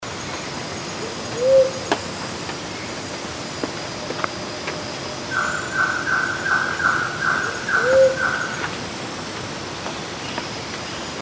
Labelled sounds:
White-headed Fruit Dove (Ptilinopus eugeniae)
- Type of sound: song
- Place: lower Baranaigasi Ridge, Makira, Solomon Islands
- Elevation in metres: 350
- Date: 2006-12-09 05:45
- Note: Not seen. Tape ref. A 633-636